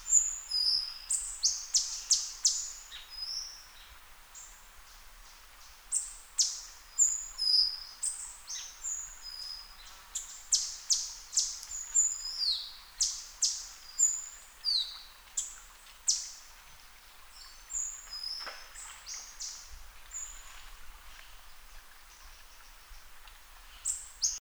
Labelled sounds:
Scaly-breasted Hummingbird (Phaeochroa cuvierii)
- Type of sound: song